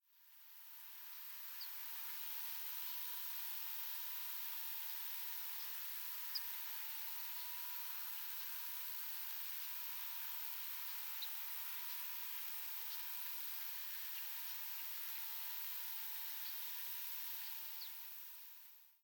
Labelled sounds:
Ortolan Bunting (Emberiza hortulana)
- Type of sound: nocturnal flight call
- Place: Cassen, Landes, Nouvelle-Aquitaine, France
- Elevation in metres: 50
- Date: 2020-08-19 05:32
- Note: 3 "tew" and 1 "plik". High pass filter (2000 Hz, 12db), fade in, fade out, amplification +10 db